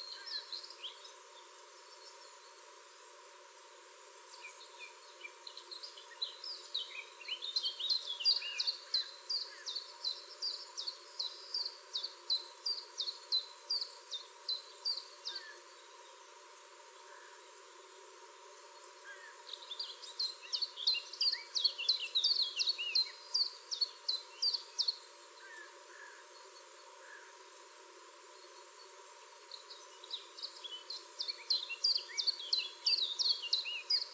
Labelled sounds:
Eurasian Blackcap (Sylvia atricapilla)
- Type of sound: song